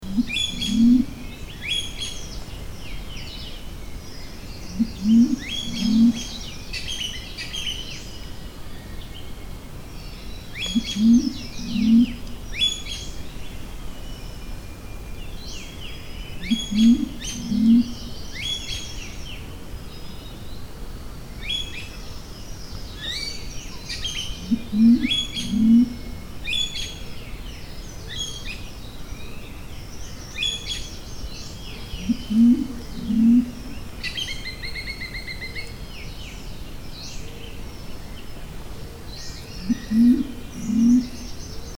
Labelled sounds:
Mountain Imperial Pigeon (Ducula badia)
- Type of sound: song
- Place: Eaglenest Wildlife Sanctuary, Arunachal Pradesh, India
- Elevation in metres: 1800
- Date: 2012-04-26 07:30
- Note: Not seen. Natural calls